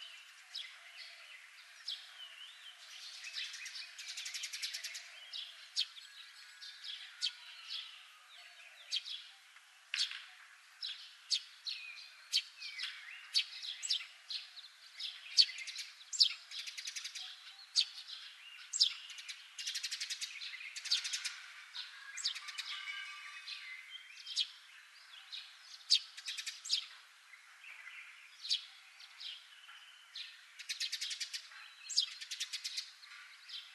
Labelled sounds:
Eurasian Tree Sparrow (Passer montanus)